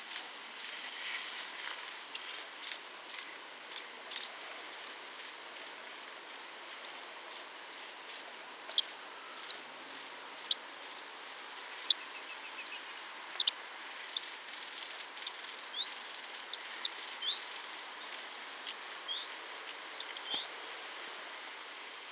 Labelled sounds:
Yellowhammer (Emberiza citrinella)
- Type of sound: flight call
- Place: Buc, Yvelines, Île-de-France, France
- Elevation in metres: 150
- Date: 2019-09-01 07:00